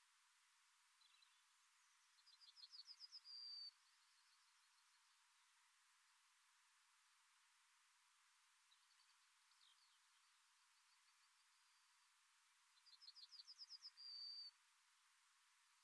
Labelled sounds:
Yellowhammer (Emberiza citrinella)
- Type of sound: song